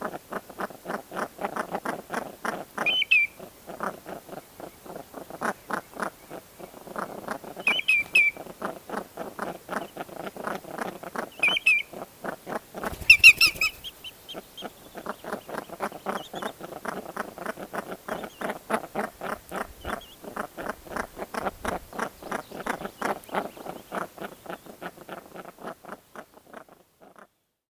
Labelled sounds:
Red-breasted Merganser (Mergus serrator)
- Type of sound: call